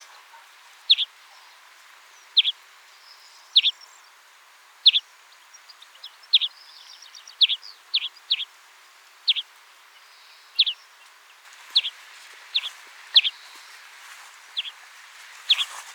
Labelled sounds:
European Greenfinch (Chloris chloris)
- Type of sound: call
- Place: Diaccia Botrona marsh, Castiglione della Pescaia, Italy
- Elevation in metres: 0
- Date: 2009-06-07 19:30